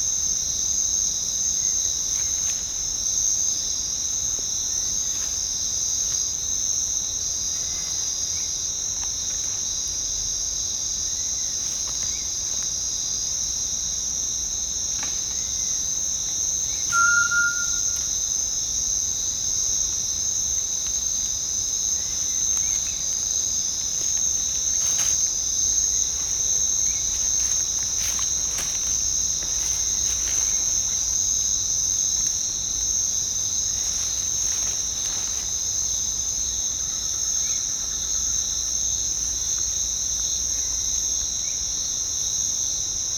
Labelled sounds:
Thicket Tinamou (Crypturellus cinnamomeus)
- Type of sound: song